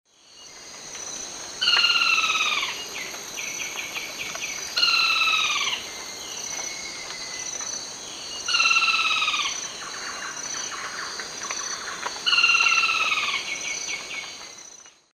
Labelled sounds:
Chestnut-crowned Foliage-gleaner (Automolus rufipileatus)
- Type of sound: song
- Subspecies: consobrinus
- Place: Pastaza: Kapawi area, left bank Río Pastaza, Ecuador
- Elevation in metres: 250